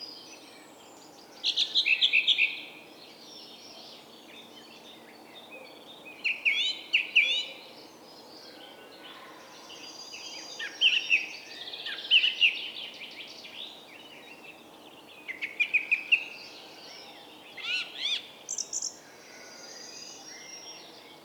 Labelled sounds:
Song Thrush (Turdus philomelos)
- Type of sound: song